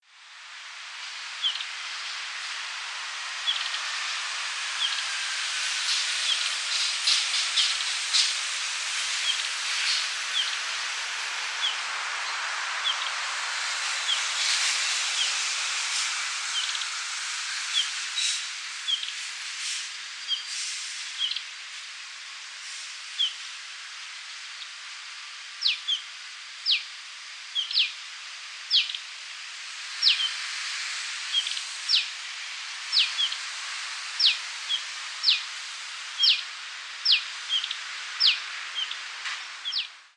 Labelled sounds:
Yellow-rumped Flycatcher (Ficedula zanthopygia)
- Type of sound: call
- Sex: female
- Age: juvenile
- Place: Tuas South, Singapore
- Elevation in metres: -20
- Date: 2019-11-09 11:00